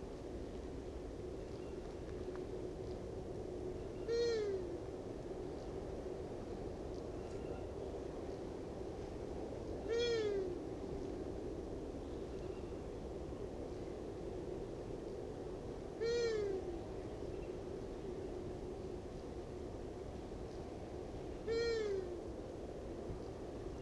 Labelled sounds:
Long-eared Owl (Asio otus)